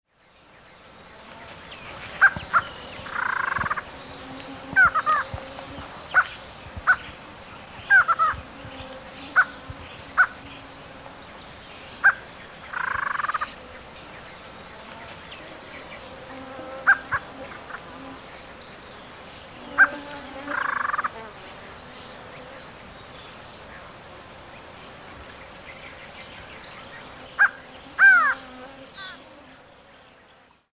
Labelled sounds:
Collared Antshrike (Thamnophilus bernardi)
- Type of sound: call
- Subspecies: bernardi
- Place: Loja: 'Reserva Jorupe' ca. 4 km E Macará, Ecuador
- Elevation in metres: 600
- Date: 1997-09-10